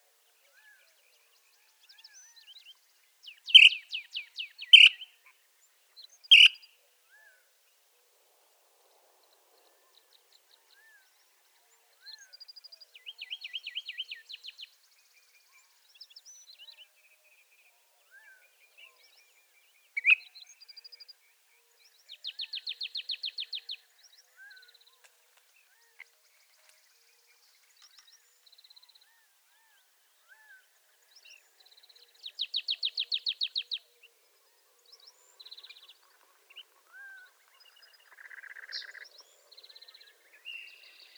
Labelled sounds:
Ash-throated Flycatcher (Myiarchus cinerascens)
- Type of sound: call